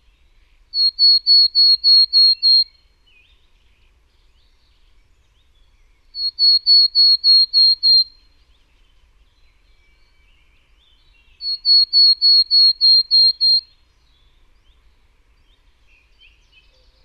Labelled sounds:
Willow Tit (Poecile montanus)
- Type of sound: song